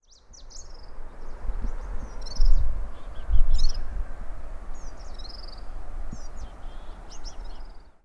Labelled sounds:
Red-fronted Serin (Serinus pusillus)
- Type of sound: flight call
- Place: Jyrgalan - area around village, Kyrgyzstan
- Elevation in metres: 2300
- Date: 2022-07-16 08:00